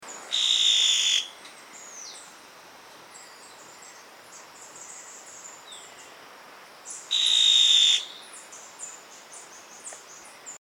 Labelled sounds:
Scale-crested Pygmy Tyrant (Lophotriccus pileatus)
- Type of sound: call
- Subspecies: pileatus
- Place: Santa Cecilia, Paquisha, Zamora Chinchipe, Ecuador
- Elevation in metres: 1700
- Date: 2018-04-04